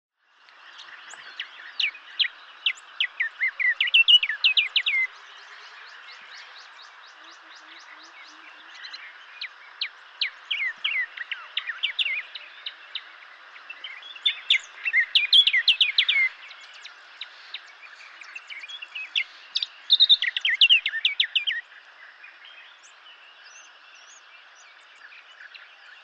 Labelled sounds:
Moustached Grass Warbler (Melocichla mentalis)
- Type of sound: song
- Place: Kawambwa area, Luapula province, Zambia
- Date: 2016-09-17 06:30